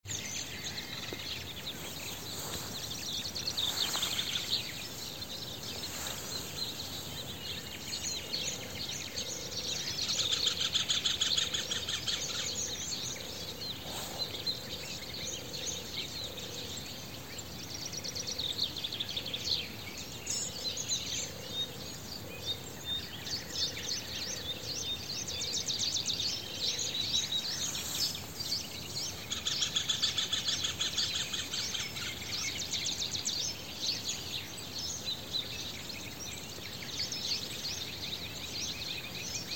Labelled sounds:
Great Spotted Cuckoo (Clamator glandarius)
- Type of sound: call, flight call
- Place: Cuenca Alta del Manzanares (near Soto del Real), Madrid, Comunidad de Madrid, Spain
- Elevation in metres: 950
- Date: 2020-05-29 9:06